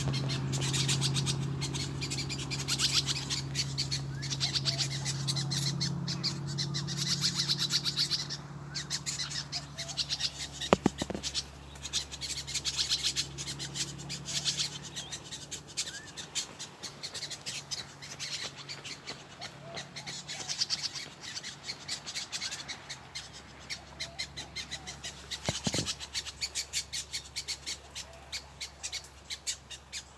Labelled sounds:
White-gaped Honeyeater (Stomiopera unicolor)
- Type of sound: song